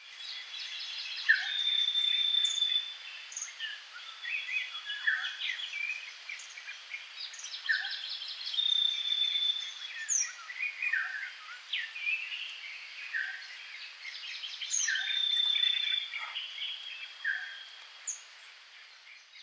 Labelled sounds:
Chestnut-throated Apalis (Apalis porphyrolaema)
- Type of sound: song
- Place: Kibira Forest NP (Teza), Burundi
- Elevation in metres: 2200
- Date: 2019-07-14 08:30